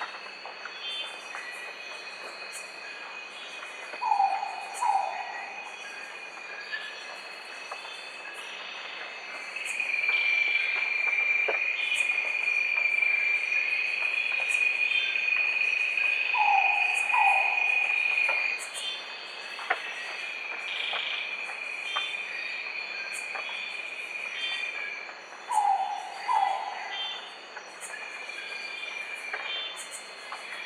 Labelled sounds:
Papuan Boobook (Ninox theomacha)
- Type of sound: song